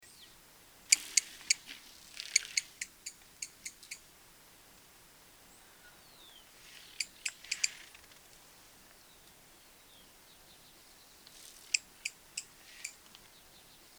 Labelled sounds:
Purple-throated Sunangel (Heliangelus viola)
- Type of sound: call
- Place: Acanama, Loja, Ecuador
- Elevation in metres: 3000
- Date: 2013-02-02 12:35
- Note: natural vocalizations; calls from a male bird investigating some flowers in roadside scrub surrounded by pastures and patches of temperate forest